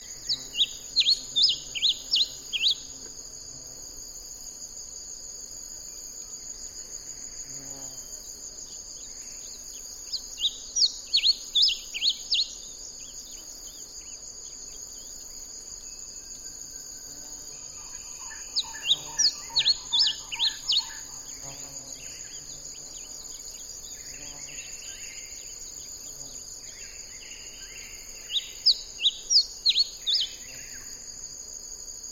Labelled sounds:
Orange-breasted Bunting (Passerina leclancherii)
- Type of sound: song
- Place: San Pedro La Junta, Puebla, Mexico
- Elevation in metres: 1100
- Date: 2016-07-14 18:00